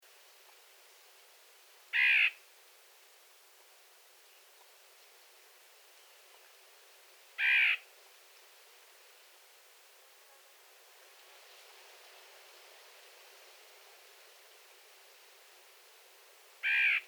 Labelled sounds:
Rufous-capped Antshrike (Thamnophilus ruficapillus)
- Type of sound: call
- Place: Parna Caparaó, Alto Caparaó, Minas Gerais, Brazil
- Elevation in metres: 2170
- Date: 2013-08-01 14:30
- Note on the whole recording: Spontaneous song. Dry shrub vegetation next to Casa Queimada